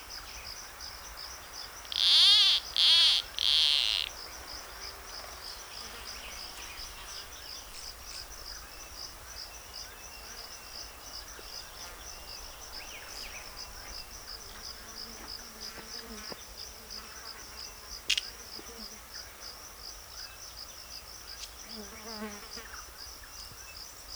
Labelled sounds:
White-tipped Plantcutter (Phytotoma rutila)
- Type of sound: song